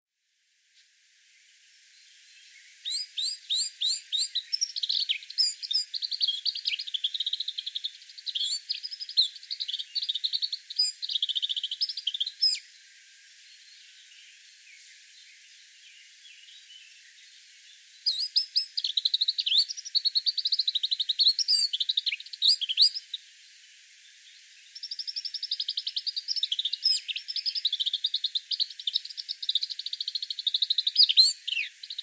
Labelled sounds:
Eurasian Blackcap (Sylvia atricapilla)
- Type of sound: song
- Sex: male
- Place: Blokker, Hoorn, Noord-Holland, Netherlands
- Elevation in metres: 0
- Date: 2017-05-06 12:25
- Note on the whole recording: The bird was not seen during recording. Identified as blackcap later that day. Recording not adjusted